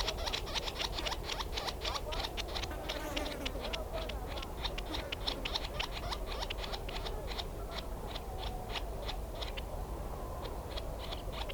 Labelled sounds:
Scissor-tailed Kite (Chelictinia riocourii)